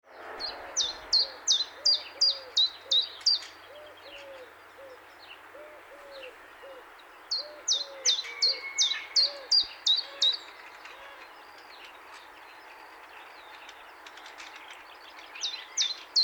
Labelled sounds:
Common Chiffchaff (Phylloscopus collybita)
- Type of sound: song
- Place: Gmina Szreńsk (near Grądek), mławski, mazowieckie, Poland
- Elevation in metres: 110
- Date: 2014-04-12 12:30